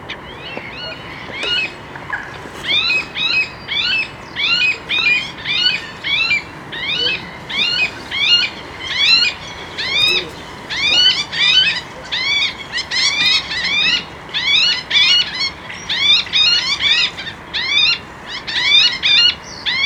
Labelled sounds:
Water Rail (Rallus aquaticus)
- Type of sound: call
- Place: Trappes, Yvelines, Île-de-France, France
- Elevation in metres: 160
- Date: 2018-03-24 08:00